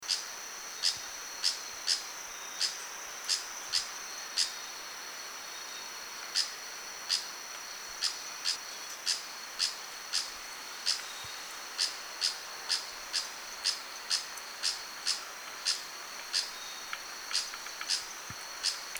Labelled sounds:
Green-throated Mountaingem (Lampornis viridipallens)
- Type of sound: call
- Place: Quetzal Camp, El Triunfo, Chiapas, Mexico
- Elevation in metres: 2000
- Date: 2015-03-13 18:17
- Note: I saw this bird poorly - it was identified by our local guide. The vocalisation matches other recordings of this species reasonably well, and I saw this species subsequently in the same location. Possibly the same individual as XC256325